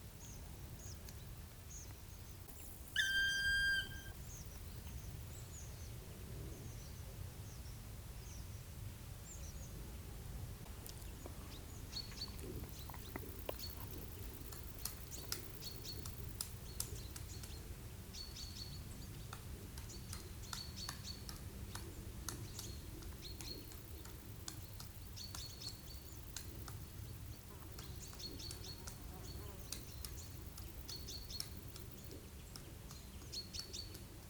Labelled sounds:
Black Woodpecker (Dryocopus martius)